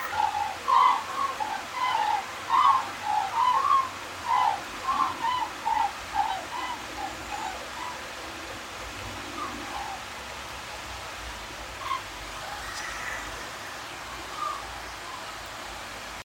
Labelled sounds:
Common Crane (Grus grus)
- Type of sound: flight call